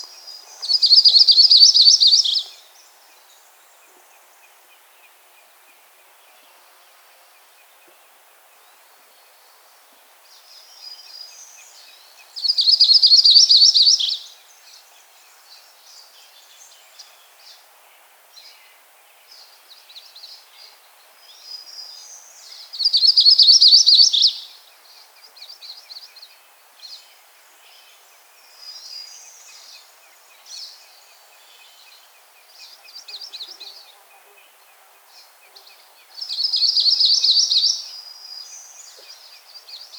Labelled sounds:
Audubon's Warbler (Setophaga auduboni)
- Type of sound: song
- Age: adult
- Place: Loup Loup Pass, Okanogan County, Washington, United States
- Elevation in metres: 1300
- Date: 2021-05-13 09:45
- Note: Bird in low brush